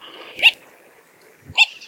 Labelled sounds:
Little Crake (Zapornia parva)
- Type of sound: call
- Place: Vauvert, Gard, Occitanie, France
- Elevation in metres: 0
- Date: 2017-03-21 05:00